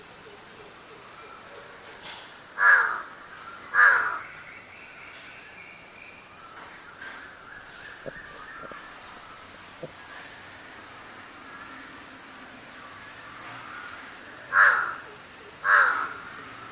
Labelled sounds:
Indian Jungle Crow (Corvus culminatus)
- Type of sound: call